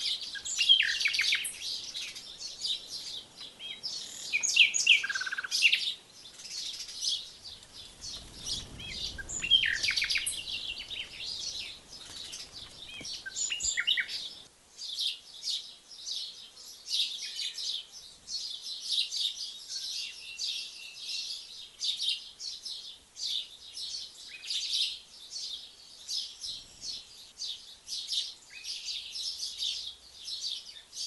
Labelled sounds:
House Sparrow (Passer domesticus)